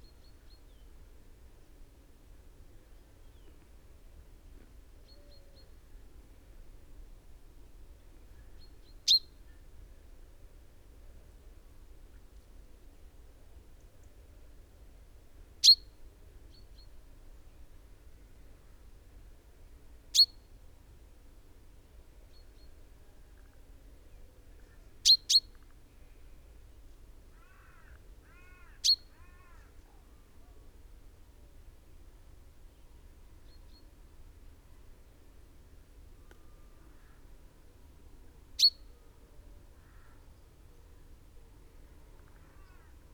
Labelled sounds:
Common Chaffinch (Fringilla coelebs)